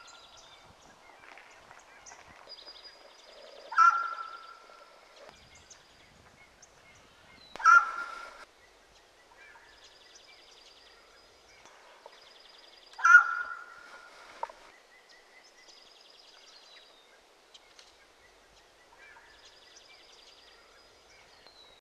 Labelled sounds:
Mountain Quail (Oreortyx pictus)
- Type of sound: call